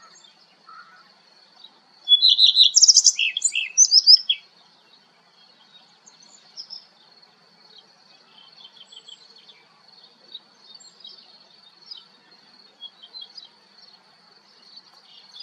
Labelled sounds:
Common Redstart (Phoenicurus phoenicurus)